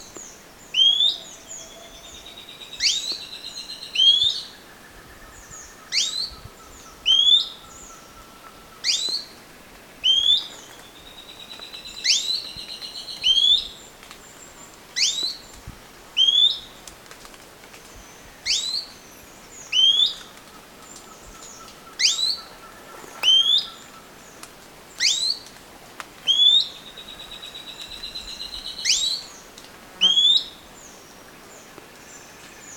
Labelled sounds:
Ochre-cheeked Spinetail (Synallaxis scutata)
- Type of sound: song
- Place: Road to Remanso, Lençois, Lencois-BA, Bahia, Brazil
- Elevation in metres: 480
- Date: 2017-11-03 08:00